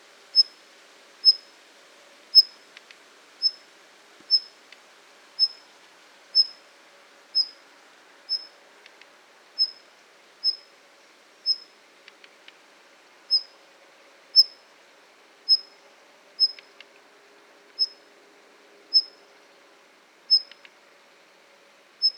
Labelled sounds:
Daurian Redstart (Phoenicurus auroreus)
- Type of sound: alarm call, call
- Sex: female
- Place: Kabansky District, Buryatia, Russian Federation
- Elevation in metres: 440
- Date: 2019-06-25 21:00